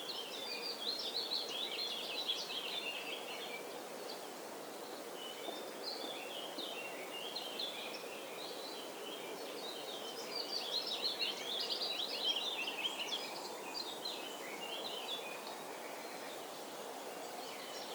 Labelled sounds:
Eurasian Blackcap (Sylvia atricapilla)